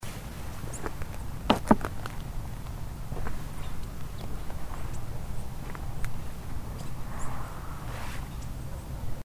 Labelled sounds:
Cinnamon Warbling Finch (Poospiza ornata)
- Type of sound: call
- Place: Aeropuerto de la ciudad de La Rioja, prov. La Rioja, Argentina
- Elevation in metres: 200
- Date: 2012-04-24